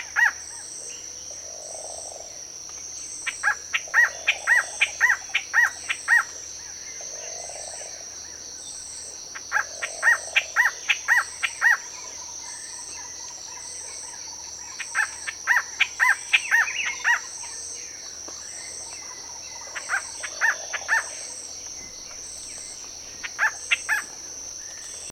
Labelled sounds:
Rio Branco Antbird (Cercomacra carbonaria)
- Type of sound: song